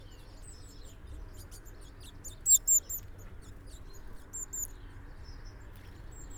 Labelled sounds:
Eurasian Blue Tit (Cyanistes caeruleus)
- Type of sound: call
- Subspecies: obscurus
- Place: Ryedale District (near Helperthorpe), North Yorkshire, England, United Kingdom
- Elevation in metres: 80
- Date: 2019-01-18 07:57